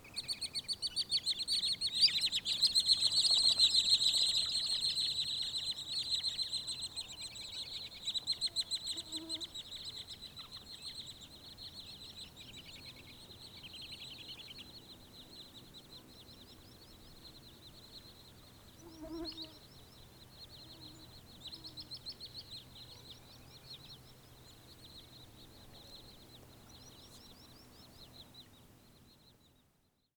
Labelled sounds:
Wood Sandpiper (Tringa glareola)